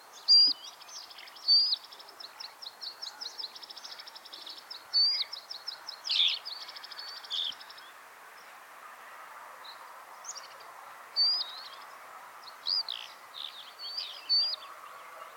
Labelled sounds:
Eurasian Skylark (Alauda arvensis)
- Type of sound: begging call
- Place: Kalmthout, Antwerpen, Vlaanderen, Belgium
- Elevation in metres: 20
- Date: 2020-04-06 00:00